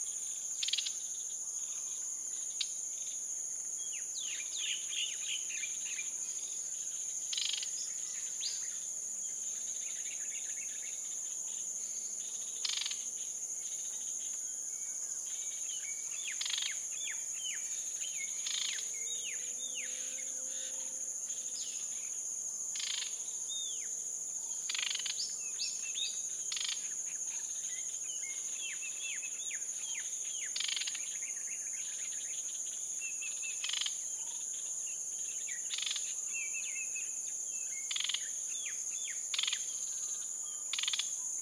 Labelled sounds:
Oriental Reed Warbler (Acrocephalus orientalis)
- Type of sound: call
- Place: Kranji Marshes, Singapore
- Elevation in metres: 10
- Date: 2022-12-18 08:30